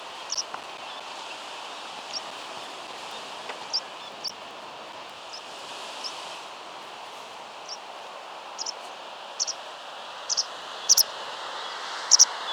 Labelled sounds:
White Wagtail (Motacilla alba)
- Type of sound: alarm call, call, flight call, a bit different call
- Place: Rif, Iceland
- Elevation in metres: 10
- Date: 2018-07-17 18:00